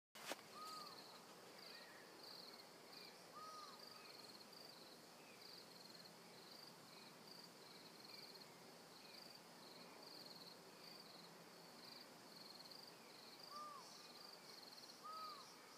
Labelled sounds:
Collared Forest Falcon (Micrastur semitorquatus)
- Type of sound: call
- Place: Monterrey, Monterrey, Nuevo León, Mexico
- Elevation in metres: 700
- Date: 2017-08-13 07:30
- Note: I heard some individuals along the way. Another bird watcher reports seeing at least 3 juveniles and was able to photograph one